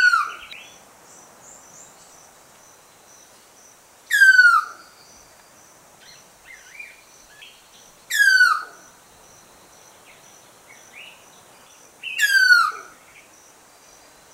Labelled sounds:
Red-breasted Coua (Coua serriana)
- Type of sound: song